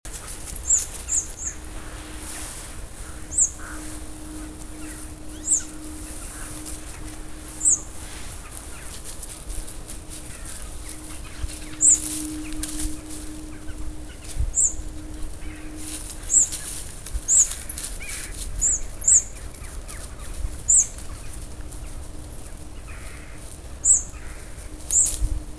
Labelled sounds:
Hawfinch (Coccothraustes coccothraustes)
- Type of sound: call
- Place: Bratislava, Bratislava IV, Bratislavský kraj, Slovakia
- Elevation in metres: 140
- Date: 2022-01-14 10:30
- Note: Normalized, bird calling on a tree top, end of gardens